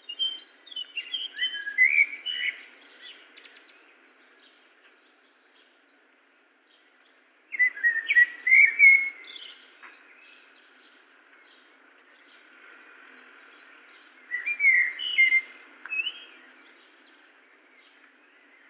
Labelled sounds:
Common Blackbird (Turdus merula)
- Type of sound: song